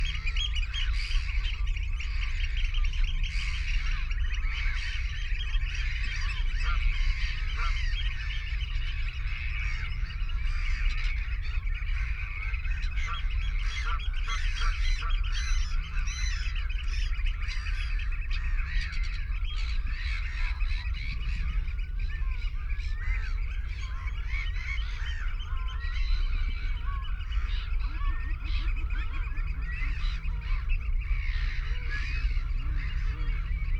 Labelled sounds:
Black-headed Gull (Chroicocephalus ridibundus)
- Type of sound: call
- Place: Suffolk Coastal District, Suffolk, England, United Kingdom
- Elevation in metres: 0
- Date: 2004-04-15 06:45